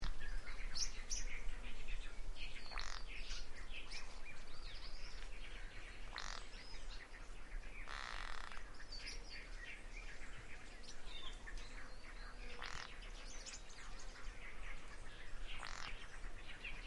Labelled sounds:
Croaking Ground Dove (Columbina cruziana)
- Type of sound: song
- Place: Chaparri Lodge, Lambayeque, Peru
- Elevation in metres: 440
- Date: 2011-05-10 10:37
- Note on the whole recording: closer croaks than in XC120275